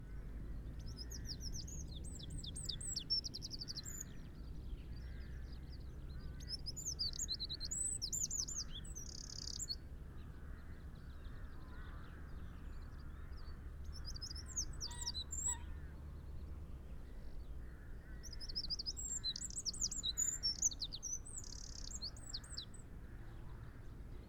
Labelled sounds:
Eurasian Wren (Troglodytes troglodytes)
- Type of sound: song
- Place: Ryedale District (near West Heslerton), North Yorkshire, England, United Kingdom
- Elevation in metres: 170
- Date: 2017-03-22 06:47